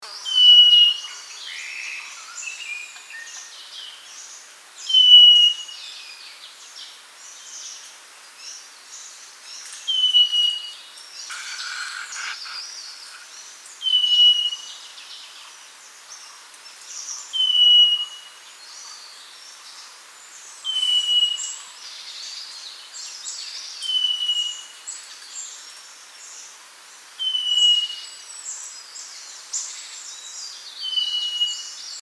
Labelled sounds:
Eyebrowed Wren-Babbler (Napothera epilepidota)
- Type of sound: song
- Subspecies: diluta
- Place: Mount Kerinci, West Sumatra, Sumatra, Indonesia
- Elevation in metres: 2500
- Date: 2016-07-03 09:15
- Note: Same bird as XC409560, XC409561